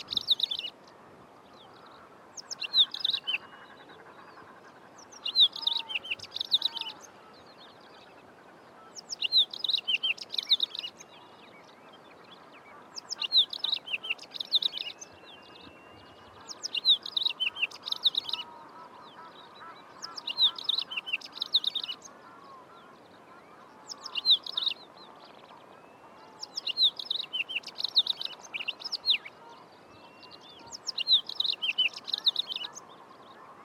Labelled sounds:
White-throated Canary (Crithagra albogularis)
- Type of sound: dawn song